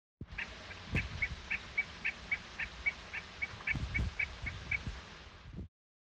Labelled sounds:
Magellanic Snipe (Gallinago magellanica)
- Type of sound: song
- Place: Temuco, Cautín, Araucanía, Chile
- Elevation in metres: 120
- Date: 2023-09-28 22:00